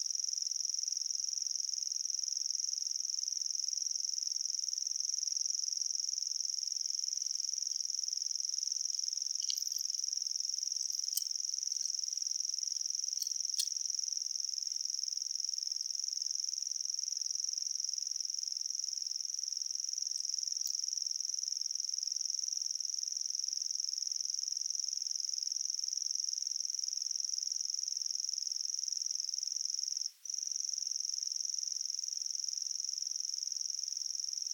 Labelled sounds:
Common Grasshopper Warbler (Locustella naevia)
- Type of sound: song